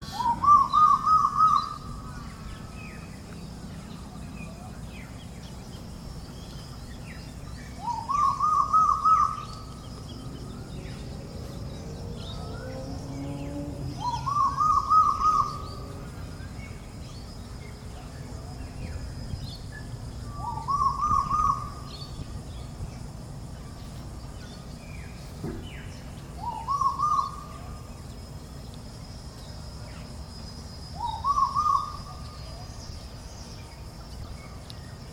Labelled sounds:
Pacific Koel (Eudynamys orientalis)
- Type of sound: call
- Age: adult
- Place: Minnippi Wetlands, Brisbane, Australia
- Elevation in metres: 0
- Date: 2021-11-07 08:00
- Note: Burbling call, no modification applied